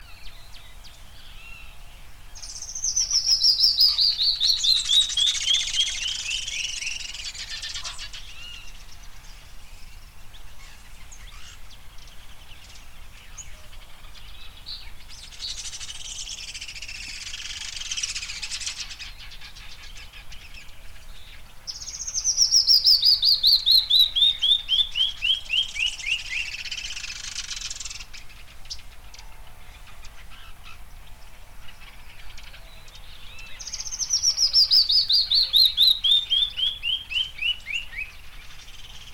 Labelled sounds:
Canyon Wren (Catherpes mexicanus)
- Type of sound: song
- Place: Yagul, Oaxaca, Mexico
- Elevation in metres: 1500
- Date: 2001-03-20 11:00
- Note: ID certainty 100%. (Archiv. tape 125 side A track 13 seq. B)